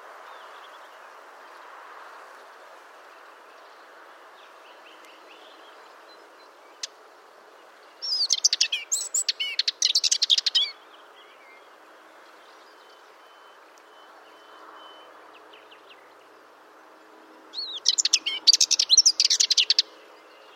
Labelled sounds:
Eastern Subalpine Warbler (Curruca cantillans)
- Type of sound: song